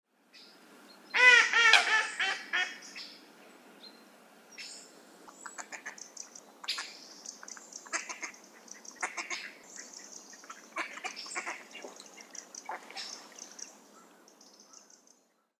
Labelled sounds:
Mallard (Anas platyrhynchos)
- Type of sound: call
- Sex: female
- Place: Clingendael Koeienland, Wassenaar, ZH, Netherlands
- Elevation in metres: 0
- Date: 2014-09-27 18:50